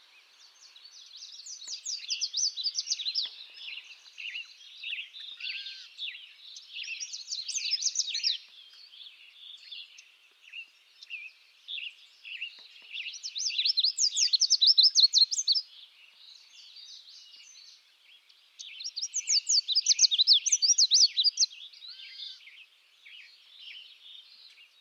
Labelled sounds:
Red-faced Warbler (Cardellina rubrifrons)